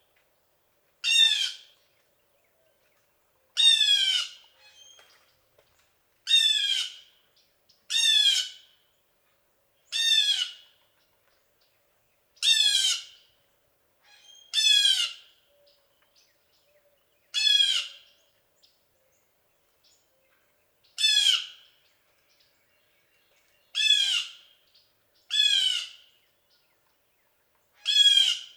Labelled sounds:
Blue Jay (Cyanocitta cristata)